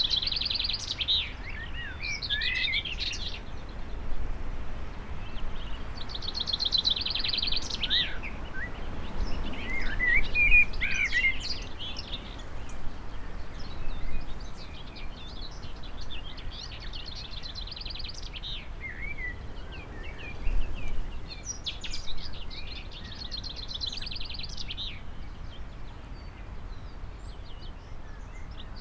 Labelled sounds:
Common Blackbird (Turdus merula)